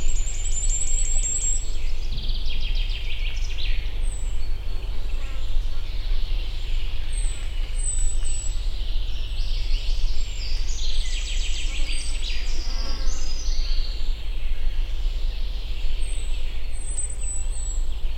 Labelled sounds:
Common Firecrest (Regulus ignicapilla)